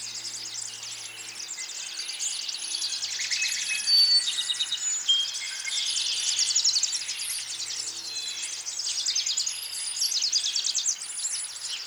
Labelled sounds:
Chipping Sparrow (Spizella passerina)
- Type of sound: song, subsong
- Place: Lower Moreland (near Bryn Athyn), Montgomery County, Pennsylvania, United States
- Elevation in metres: 60
- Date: 2024-04-07 08:27
- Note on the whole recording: several birds in spruces